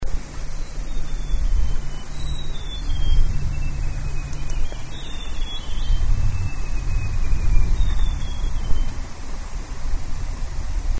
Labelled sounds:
Golden-bellied Gerygone (Gerygone sulphurea)
- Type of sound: song
- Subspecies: flaveola
- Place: Sulawesi: nr Molino, Lompobattang Mts, Indonesia
- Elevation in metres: 1200
- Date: 2011-08-27 09:20